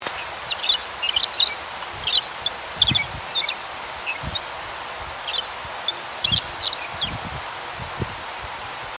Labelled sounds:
Thick-billed Longspur (Rhynchophanes mccownii)
- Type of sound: song
- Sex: male
- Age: adult
- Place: Laramie, Albany County, Wyoming, United States
- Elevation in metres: 2200
- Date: 2023-07-14 08:00
- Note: about 50m away in short grass prairie